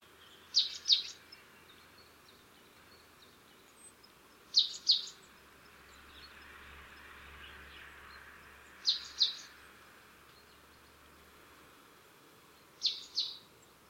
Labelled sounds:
Marsh Tit (Poecile palustris)
- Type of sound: call
- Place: Matsalu National Park, Ridala Parish, Läänemaa, Estonia
- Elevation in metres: 0
- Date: 2016-05-08 07:30